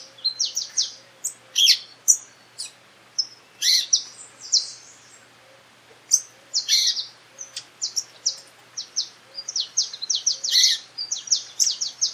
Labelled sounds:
Violaceous Euphonia (Euphonia violacea)
- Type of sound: song